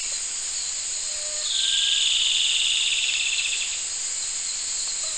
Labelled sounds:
Ruddy Woodcreeper (Dendrocincla homochroa)
- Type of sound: song
- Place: Felipe Carillo, Quintana Roo, Mexico
- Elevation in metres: 0
- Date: 1998-11-18 09:00
- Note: ID certainty 60%. Or Trilling Gnatwren?? (Archiv. tape 70 side A track 60 seq. A)